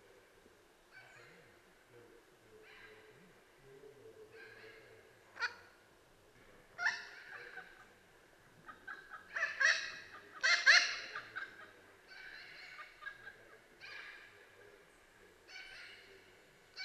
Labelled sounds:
Thick-billed Parrot (Rhynchopsitta pachyrhyncha)
- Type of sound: call